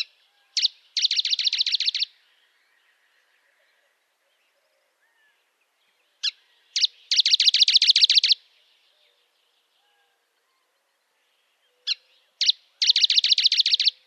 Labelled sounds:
Canyon Towhee (Melozone fusca)